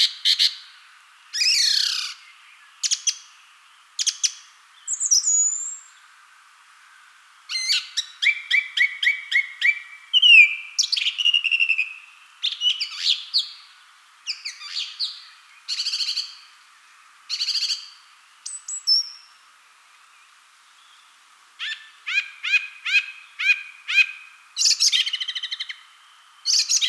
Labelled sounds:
Song Thrush (Turdus philomelos)
- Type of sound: song